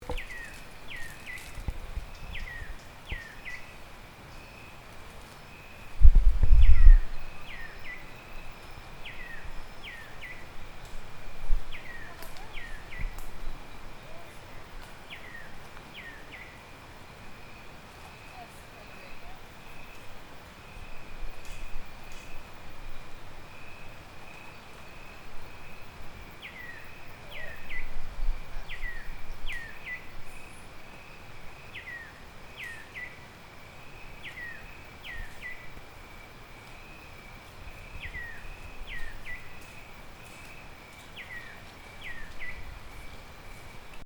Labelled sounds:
African Emerald Cuckoo (Chrysococcyx cupreus)
- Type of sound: song
- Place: Acampamento de Hormigas, Equatorial Guinea
- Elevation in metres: 800
- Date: 2016-01-24 08:00
- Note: Singing from an emergent tree south of camp